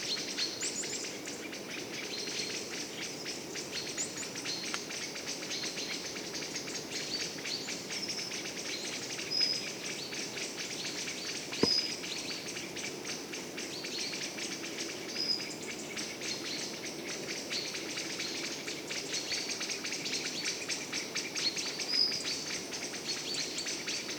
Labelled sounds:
Common Blackbird (Turdus merula)
- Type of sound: call